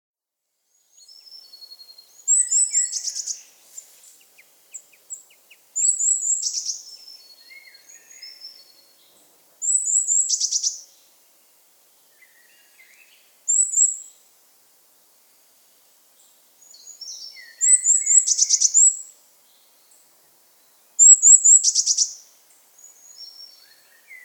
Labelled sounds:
Eurasian Blue Tit (Cyanistes caeruleus)
- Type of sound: song
- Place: Rotlia Stange, County of Hedmark, Norway
- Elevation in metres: 150
- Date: 2013-05-09 14:00